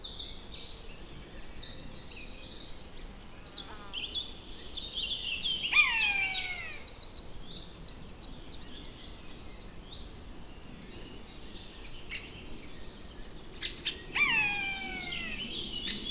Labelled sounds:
Common Buzzard (Buteo buteo)
- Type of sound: call